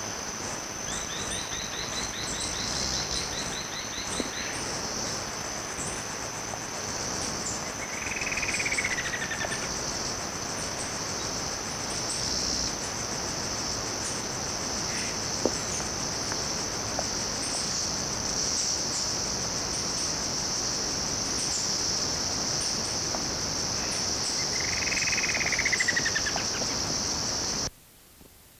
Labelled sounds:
Black-capped Antwren (Herpsilochmus atricapillus)
- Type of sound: call